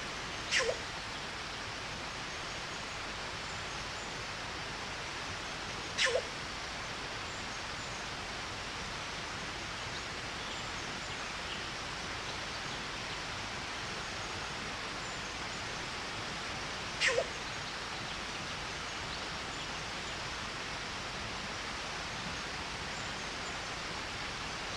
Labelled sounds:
Green-billed Coucal (Centropus chlororhynchos)
- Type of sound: call